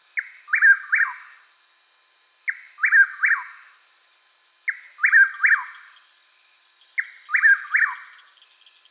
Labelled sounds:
Chuck-will's-widow (Antrostomus carolinensis)
- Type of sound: call
- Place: Utopia, Uvalde, Texas, United States
- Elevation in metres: 480
- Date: 2013-05-17 23:09
- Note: This species' call is very common in this area in May-June. It undoubtedly breeds in the canyons of this part of the Texas Hill Country